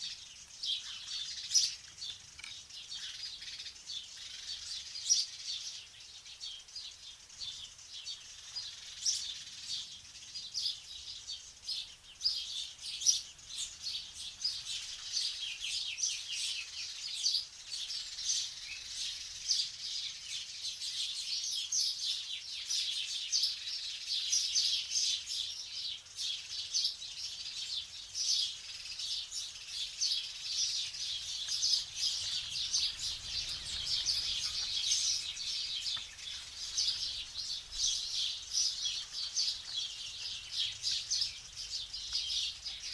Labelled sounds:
House Sparrow (Passer domesticus)